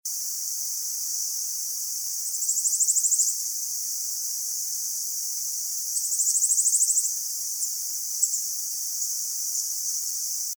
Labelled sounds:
Fawn-breasted Tanager (Pipraeidea melanonota)
- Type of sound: song
- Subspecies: melanonota
- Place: Cerca del Hotel Sao Gotardo, Itamonte, Minas Gerais, Brazil
- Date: 2007-09-21